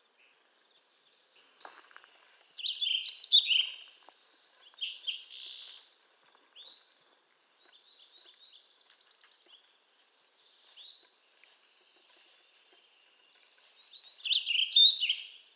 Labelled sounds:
Warbling Vireo (Vireo gilvus)
- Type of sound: song